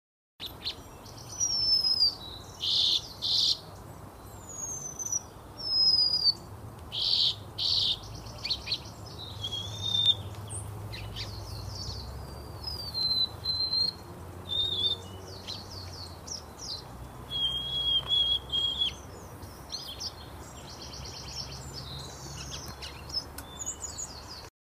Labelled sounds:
Harris's Sparrow (Zonotrichia querula)
- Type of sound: song
- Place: Swan Lake, Victoria, B.C., Canada
- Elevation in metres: 50
- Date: 2014-04-06 10:00